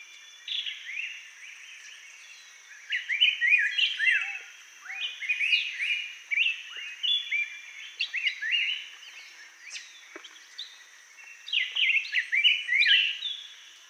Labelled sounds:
Yellow Grosbeak (Pheucticus chrysopeplus)
- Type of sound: song